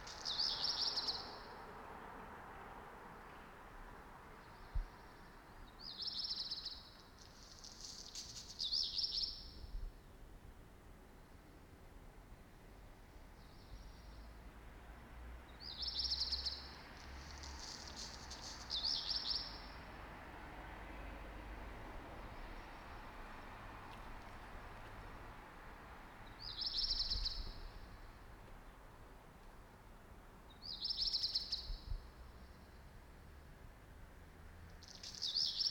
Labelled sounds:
Black Redstart (Phoenicurus ochruros)
- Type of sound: song